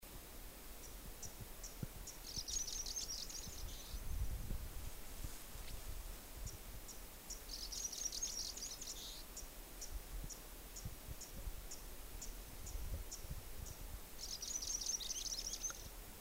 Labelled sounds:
Black-throated Flowerpiercer (Diglossa brunneiventris)
- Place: Dusky-starfrontlet Reserve. Urrao. Antioquia, Colombia
- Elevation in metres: 3600
- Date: 2011-02-07 11:35